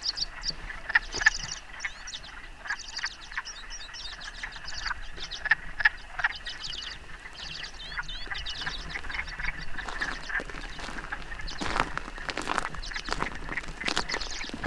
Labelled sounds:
Common Redpoll (Acanthis flammea)